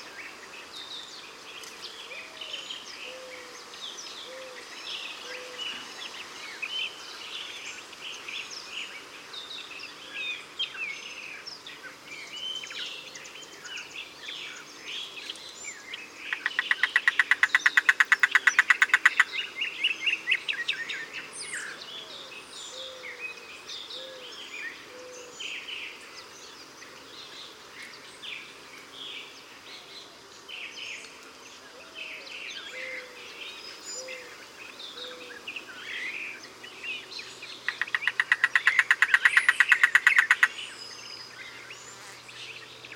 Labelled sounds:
Yellow-billed Cuckoo (Coccyzus americanus)